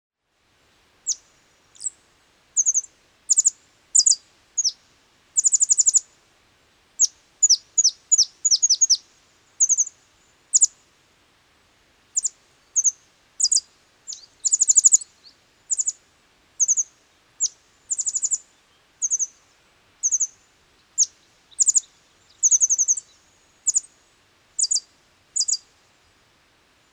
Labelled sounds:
Lemon-rumped Warbler (Phylloscopus chloronotus)